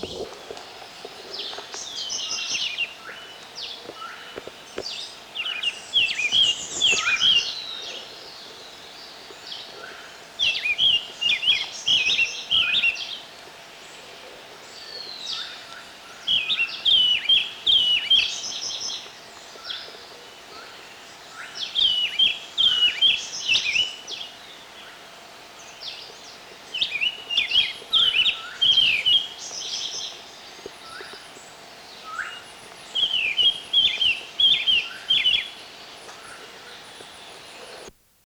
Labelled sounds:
Pale-browed Tinamou (Crypturellus transfasciatus)
- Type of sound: song